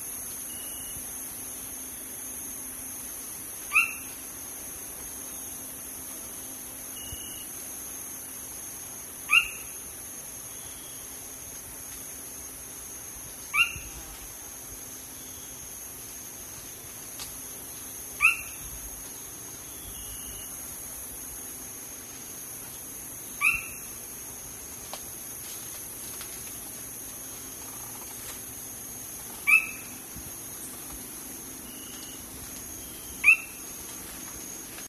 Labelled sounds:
Long-tailed Tapaculo (Scytalopus micropterus)
- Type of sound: call